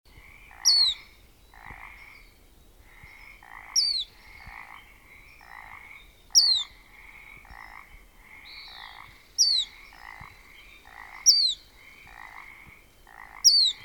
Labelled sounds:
Black Phoebe (Sayornis nigricans)
- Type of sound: call
- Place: Los Manzanos, Sierra San Pedro Martir, Baja California, Mexico
- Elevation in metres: 1700
- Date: 2006-05-09
- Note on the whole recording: a hint of song toward the end